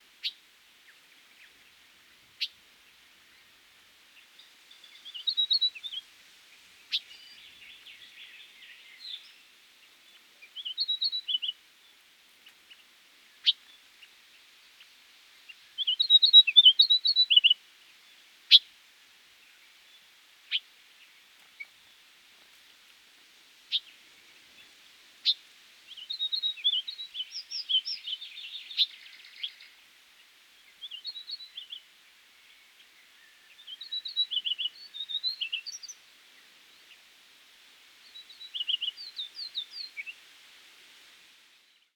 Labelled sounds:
Shy Heathwren (Hylacola cauta)
- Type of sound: alarm call, song
- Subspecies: macrorhynchus
- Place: Mount Hope, Cobar Shire Council, New South Wales, Australia
- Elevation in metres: 170
- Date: 2017-09-09 10:40
- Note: Alarm calls intermingled with song. Two birds. Mallee